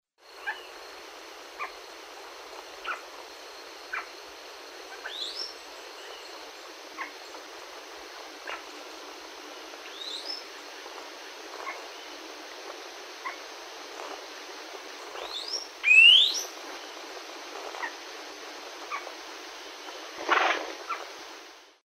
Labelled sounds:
Chestnut-capped Piha (Lipaugus weberi)
- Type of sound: call, song
- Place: Reserva La Serrana, municipio de Anori, Antioquia, Colombia
- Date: 2000-06-06
- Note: Lek: calls (the kué); song (mono and bisyllabic); and instrumental sound with the wings